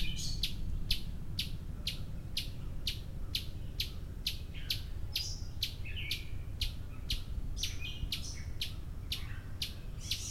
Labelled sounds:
Ovenbird (Seiurus aurocapilla)
- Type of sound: alarm call